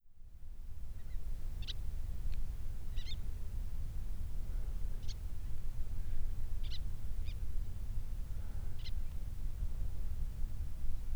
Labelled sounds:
Saunders's Tern (Sternula saundersi)
- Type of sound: flight call
- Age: adult
- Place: Sharma, Duba, Tabuk Province, Saudi Arabia
- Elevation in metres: 0
- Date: 2023-03-28 09:00
- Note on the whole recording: Location given is not the exact location where the recording was made, but the general area is correct